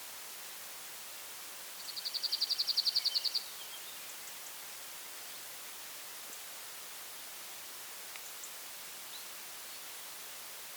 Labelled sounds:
Cirl Bunting (Emberiza cirlus)
- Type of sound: song